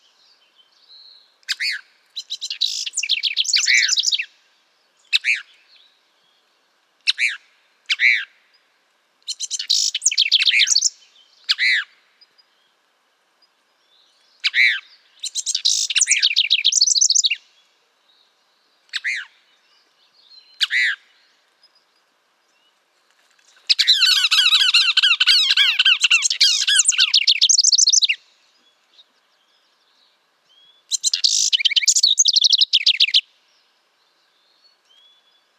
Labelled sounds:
Cassin's Kingbird (Tyrannus vociferans)
- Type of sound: call